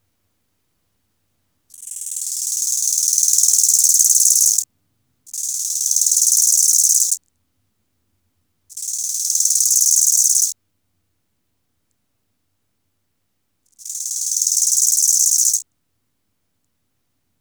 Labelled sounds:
Chorthippus biguttulus
- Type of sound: calling song
- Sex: male
- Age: adult
- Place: St. Philipsland, Netherlands
- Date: 1992-09-09
- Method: studio recording
- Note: op 0.19(4x, 1ste te hard)